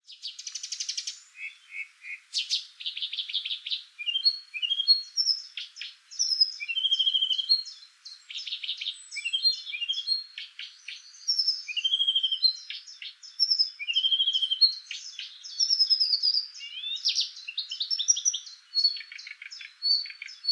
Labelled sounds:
Blyth's Reed Warbler (Acrocephalus dumetorum)
- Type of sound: song
- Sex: male
- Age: adult
- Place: Region Hannover (near Langenhagen), Niedersachsen, Germany
- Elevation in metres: 50
- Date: 2021-06-19 11:51